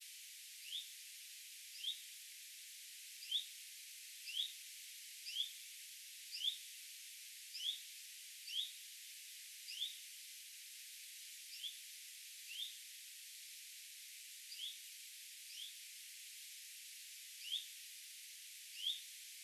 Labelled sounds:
Common Chiffchaff (Phylloscopus collybita)
- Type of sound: call
- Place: Stadtwald Augsburg, WEST OF LANGES GERÄUMT, Germany
- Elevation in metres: 500
- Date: 2015-07-18 14:00